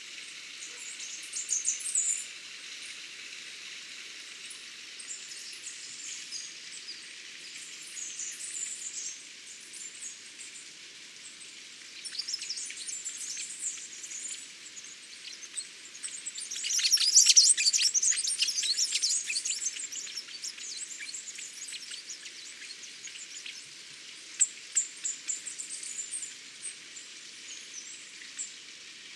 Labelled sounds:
Yellow-thighed Finch (Pselliophorus tibialis)
- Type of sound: interaction call